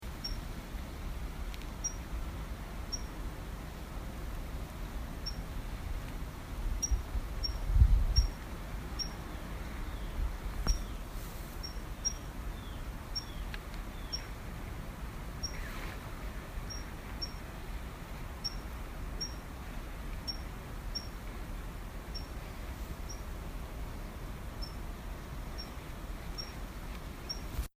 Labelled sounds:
Pale-legged Leaf Warbler (Phylloscopus tenellipes)
- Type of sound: call
- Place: Doumen Hiking Trail, Kinmen, Taiwan
- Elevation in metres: 40
- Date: 2017-02-11 13:00